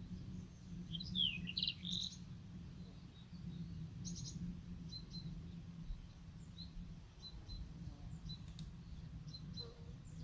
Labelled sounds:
Black-headed Bunting (Emberiza melanocephala)
- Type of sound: song